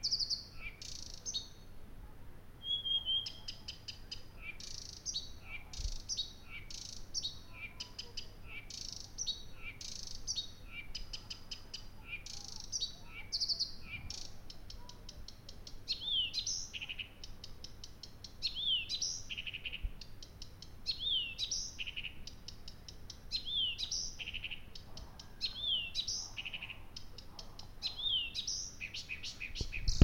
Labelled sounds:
Blyth's Reed Warbler (Acrocephalus dumetorum)
- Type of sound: song